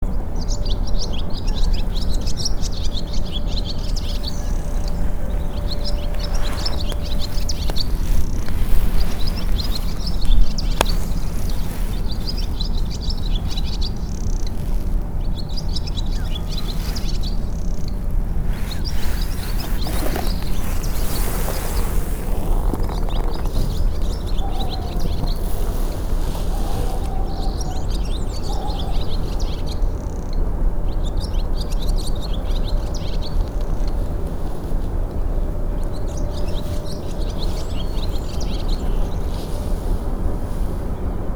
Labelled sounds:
Barn Swallow (Hirundo rustica)
- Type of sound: song
- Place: Sibirtsevo, Chernigovskiy rayon, Primorskiy kray, Russian Federation
- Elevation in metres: 70
- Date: 2015-04-22 07:30